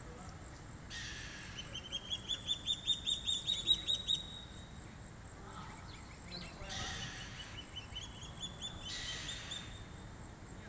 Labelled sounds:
Gabar Goshawk (Micronisus gabar)
- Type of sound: call